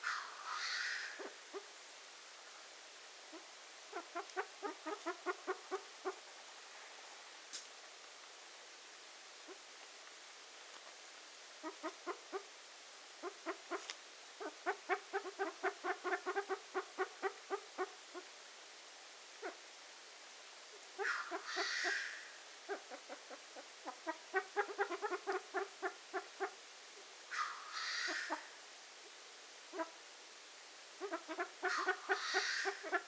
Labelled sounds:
Black Grouse (Lyrurus tetrix)